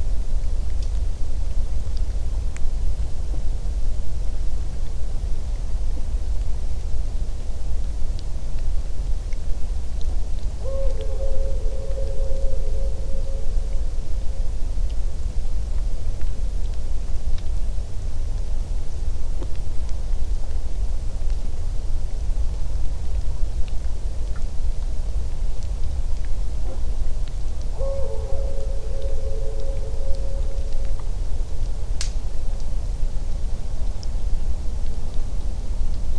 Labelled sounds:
Eurasian Eagle-Owl (Bubo bubo)